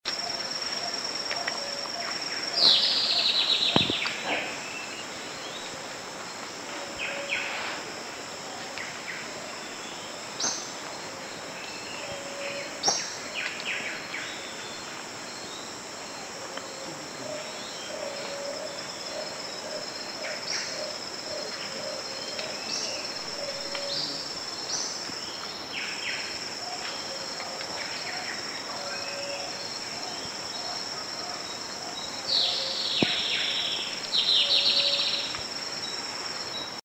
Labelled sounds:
Yellow-crowned Elaenia (Myiopagis flavivertex)
- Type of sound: song
- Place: Cumaceba lodge, Loreto, Peru
- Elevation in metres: 100
- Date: 2014-09-26 08:00
- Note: Nervously moving at middle high foliage (record identification by Nick Ahanas)